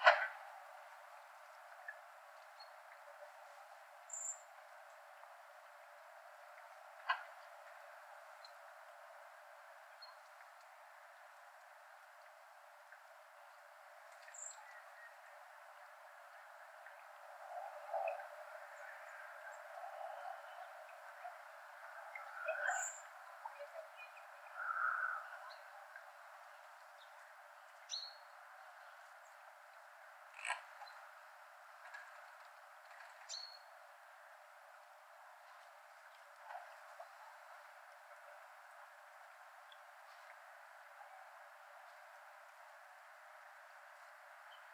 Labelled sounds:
Common Blackbird (Turdus merula)
- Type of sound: call